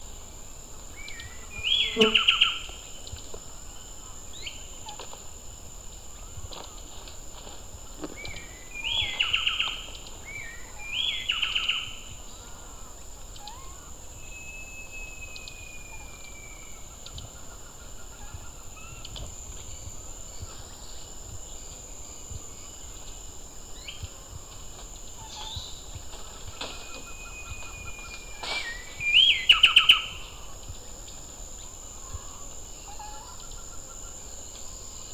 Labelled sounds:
Coraya Wren (Pheugopedius coraya)
- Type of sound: song
- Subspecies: caurensis
- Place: Sao Gabriel da Cachoeira area, Amazonas, Brazil
- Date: 2006-07-19 11:00
- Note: ID certainty 100%. (Archiv. tape 392 side A track 29 seq. A)